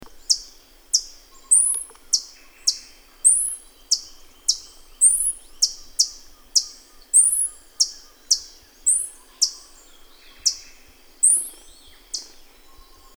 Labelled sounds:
Paradise Tanager (Tangara chilensis)
- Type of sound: call, drumming, song
- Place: Salto Apiacás, Alta Floresta, MT, Brazil
- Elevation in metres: 220
- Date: 2017-09-25 08:30